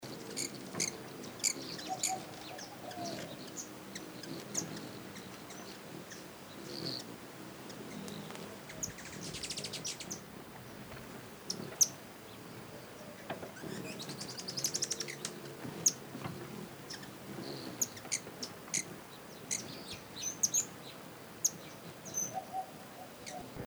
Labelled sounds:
Berylline Hummingbird (Saucerottia beryllina)
- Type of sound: flight call
- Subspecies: viola
- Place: Portal, Arizona, United States
- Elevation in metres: 1400
- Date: 2013-06-03 18:57
- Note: all recordings from 3-7 June 2013 from Portal are of the same bird, a male; a rarity at this location; 4th recording of this individual on this date